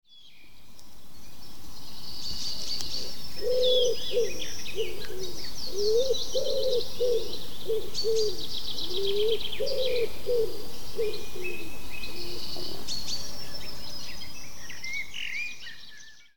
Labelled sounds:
Common Wood Pigeon (Columba palumbus)
- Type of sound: song
- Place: Tolsa, Kirkkonummi, Uusimaa, Finland
- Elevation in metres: 20
- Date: 2014-05-25 07:17